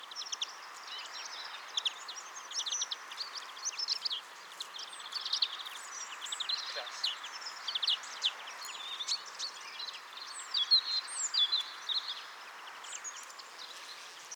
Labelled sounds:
European Greenfinch (Chloris chloris)
- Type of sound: call, flight call
- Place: Lège-Cap-Ferret, Gironde, Nouvelle-Aquitaine, France
- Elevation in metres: 10
- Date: 2019-10-21 09:00